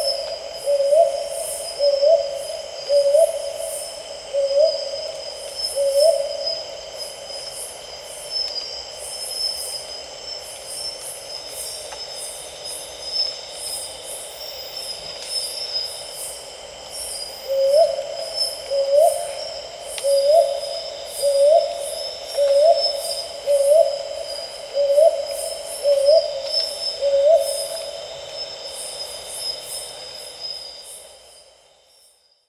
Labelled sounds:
Brown Hawk-Owl (Ninox scutulata)
- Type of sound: song